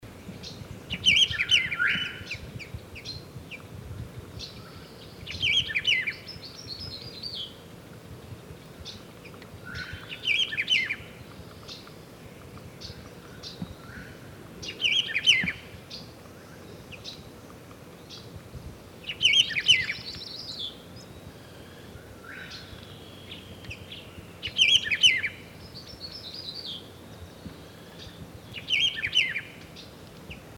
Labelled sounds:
Rufous-browed Peppershrike (Cyclarhis gujanensis)
- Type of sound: song
- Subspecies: virenticeps
- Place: Loja: Tambo Negro 10 km E Macará, Ecuador
- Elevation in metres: 650
- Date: 1991-02-05 07:32